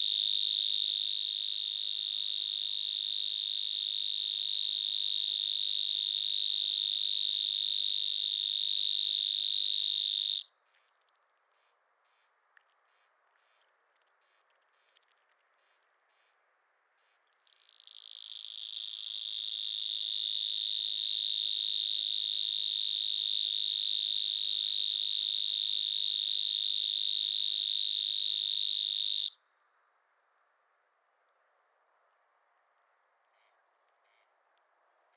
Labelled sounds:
Savi's Warbler (Locustella luscinioides)
- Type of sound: song